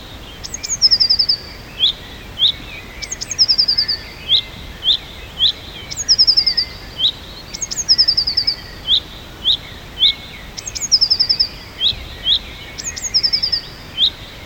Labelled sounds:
Blyth's Reed Warbler (Acrocephalus dumetorum)
- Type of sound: song